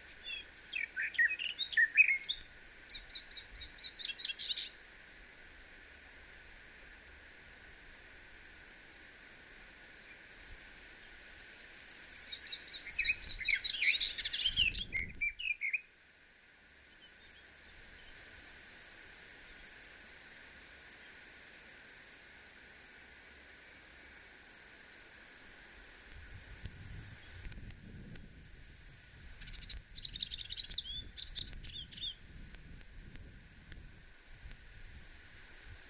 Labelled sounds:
Garden Warbler (Sylvia borin)
- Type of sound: song